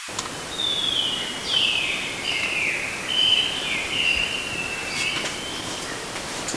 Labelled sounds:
Spot-throat (Modulatrix stictigula)
- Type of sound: call
- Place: Nyamigado camp (and day trips from here), Mafwemiro forest, Mpwapwa, Dodoma Region, Tanzania
- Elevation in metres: 1996
- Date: 2019-06-16 06:26